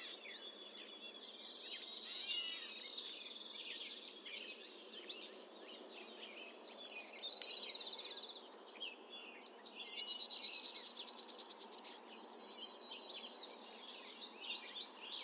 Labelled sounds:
Prairie Warbler (Setophaga discolor)
- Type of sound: song